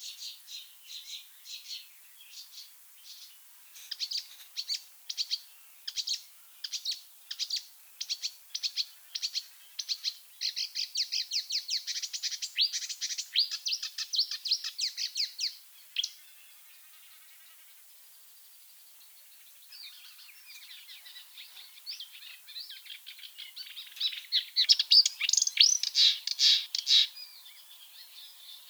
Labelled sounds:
Marsh Warbler (Acrocephalus palustris)